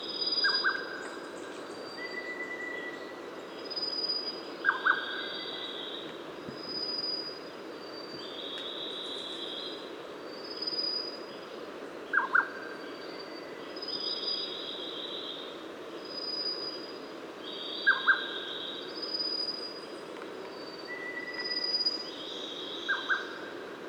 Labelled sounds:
Black-necklaced Scimitar Babbler (Erythrogenys erythrocnemis)
- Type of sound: duet
- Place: Zhongzhiguan Trail, Taiwan
- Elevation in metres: 2300
- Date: 2021-02-25 11:30